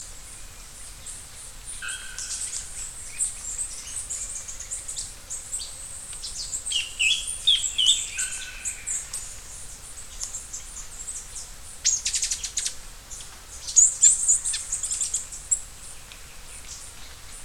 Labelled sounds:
Red-necked Tanager (Tangara cyanocephala)
- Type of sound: call
- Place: Ubatuba - Folha Seca road, Sao Paulo, Brazil
- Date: 2004-07-23 11:00
- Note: ID certainty 100%. (Archiv. tape 322 side B track 12 seq. A)